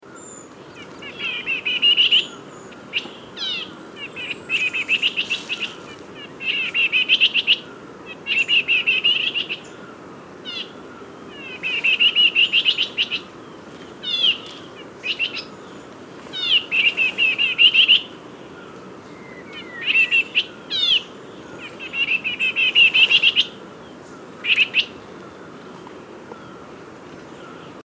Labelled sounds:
Stripe-throated Yuhina (Yuhina gularis)
- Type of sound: call
- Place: Lama Camp, near Eaglenest WLS, Arunachal Pradesh, India
- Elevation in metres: 2400
- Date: 2019-04-22 13:00